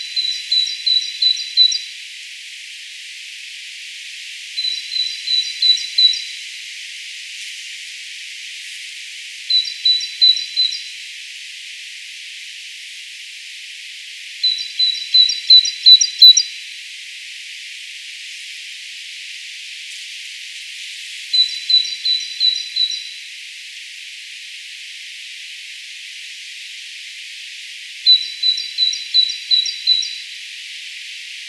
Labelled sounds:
Great Tit (Parus major)
- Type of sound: song